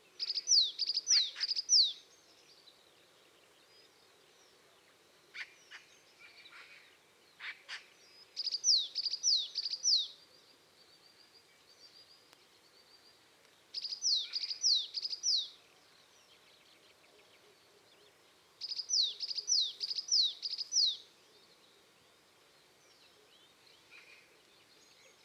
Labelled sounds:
Azure Tit (Cyanistes cyanus)